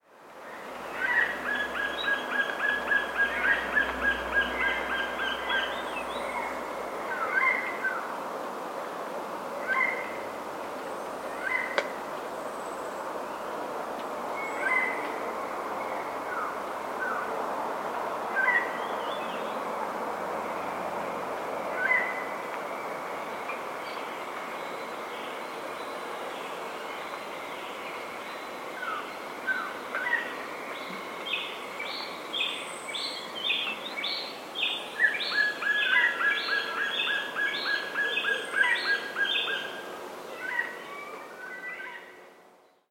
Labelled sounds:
Bronze-winged Woodpecker (Colaptes aeruginosus)
- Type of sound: song
- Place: Santuario Bosque de Niebla, Mexico
- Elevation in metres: 1400
- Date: 2016-03-27 06:30
- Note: MICRAS2747Colaptes2